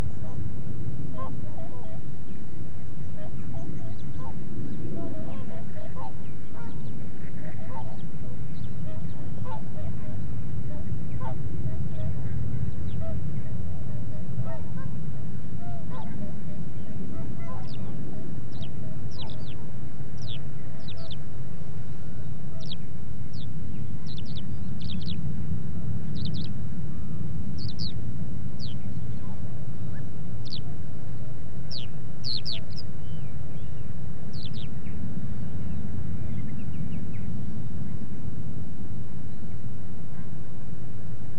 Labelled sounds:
Eurasian Skylark (Alauda arvensis)
- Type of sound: flight call
- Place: Carne, Wexford, County Wexford, Ireland
- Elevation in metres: 0
- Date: 2022-11-28 07:30